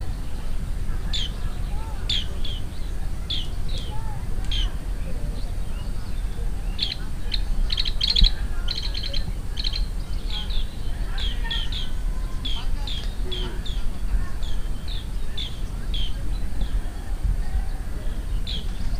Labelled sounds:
Asian Green Bee-eater (Merops orientalis)
- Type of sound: call
- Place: Tanguar Haor, Sunamganj District, Sylhet Division, Bangladesh
- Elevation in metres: 10
- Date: 2019-02-07 10:30